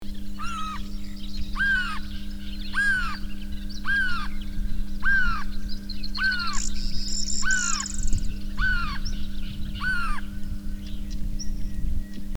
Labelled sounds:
Great Spotted Cuckoo (Clamator glandarius)
- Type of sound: song
- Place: Aumelas, Hérault, Languedoc-Roussillon Midi-Pyrénées, France
- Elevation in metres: 260
- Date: 2016-05-11 11:30
- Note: Recorded with Tascam DR05 and amplified parabole Wildtronics, mono model Normaliszed with Audacity Habitat : scrubland with trees ; mas d'Artemon